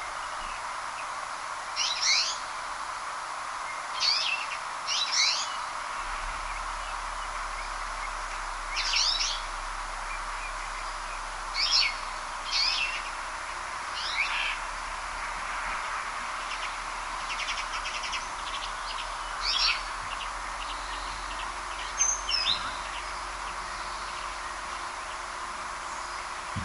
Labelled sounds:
Twite (Linaria flavirostris)